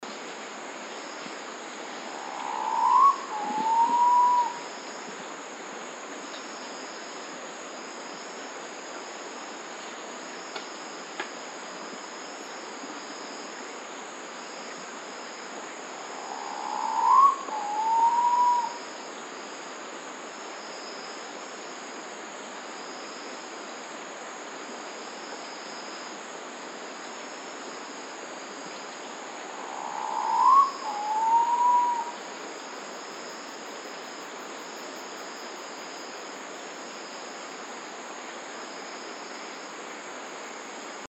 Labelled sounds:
North Moluccan Pitta (Erythropitta rufiventris)
- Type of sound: song
- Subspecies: rufiventris
- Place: north of Weda Resort, Central Halmahera, North Maluku (approx location), Indonesia
- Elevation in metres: 120
- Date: 2014-08-24 10:49
- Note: Recently split as Moluccan Pitta on some lists